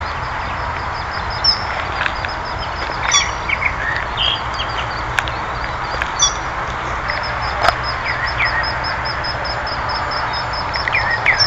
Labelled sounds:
Least Grebe (Tachybaptus dominicus)
- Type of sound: begging call, call
- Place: Jiménez, Lara, Venezuela
- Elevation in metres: 700
- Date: 2011-03-17 07:30